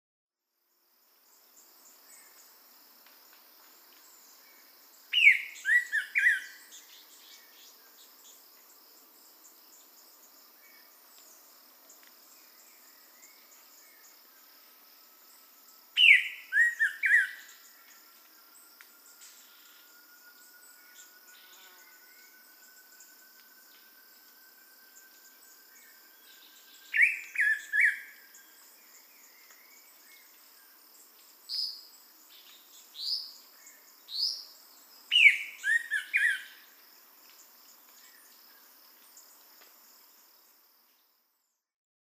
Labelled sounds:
Black-throated Grosbeak (Saltator fuliginosus)
- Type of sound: song
- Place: Estrada dos tucanos, Paraibuna, São Paulo, Brazil
- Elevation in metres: 800
- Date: 2014-03-30 15:00